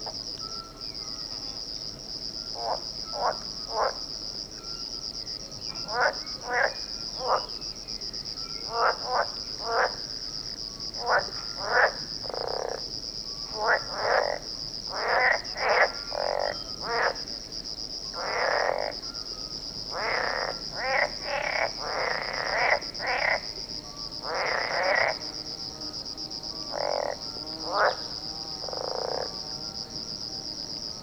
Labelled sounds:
Pool Frog (Pelophylax lessonae)
- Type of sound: advertisement call
- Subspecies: bergeri
- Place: Rogliano, Haute-Corse, Corse, France
- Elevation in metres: 0
- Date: 2023-05-06 23:00